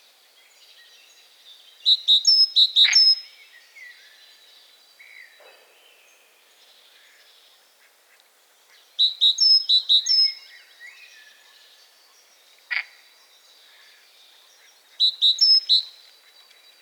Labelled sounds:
Great Tit (Parus major)
- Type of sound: song